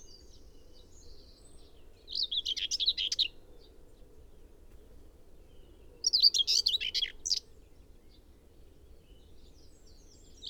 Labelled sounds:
Common Whitethroat (Curruca communis)
- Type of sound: song